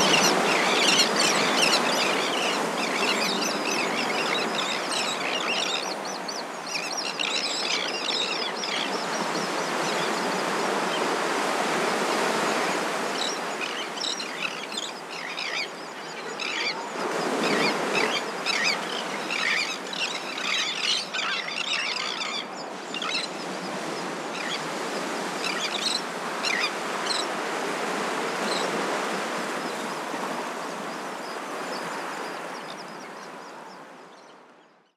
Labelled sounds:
Elegant Tern (Thalasseus elegans)
- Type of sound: call